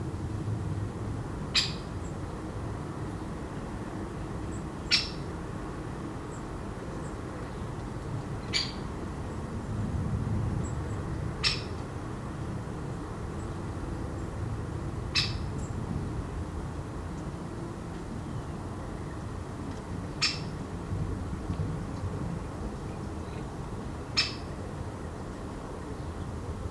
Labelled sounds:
Great Spotted Woodpecker (Dendrocopos major)
- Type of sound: anthropogenic, call
- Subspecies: anglicus
- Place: Great Britain (near Shirley), West Midlands, England, United Kingdom
- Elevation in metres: 130
- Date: 2021-07-31 06:30
- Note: Recorded in a suburban garden. No modifications to the recording were made